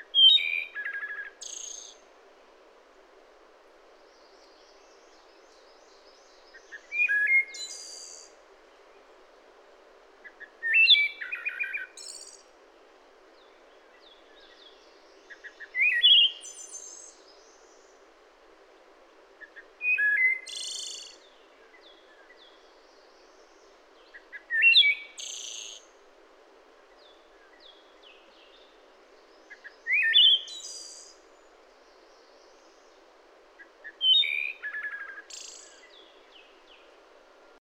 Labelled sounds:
Wood Thrush (Hylocichla mustelina)
- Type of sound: song